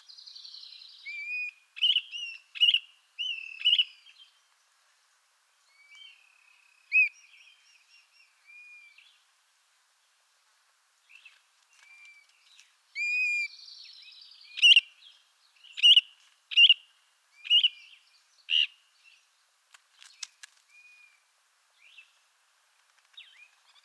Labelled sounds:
Dusky-capped Flycatcher (Myiarchus tuberculifer)
- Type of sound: call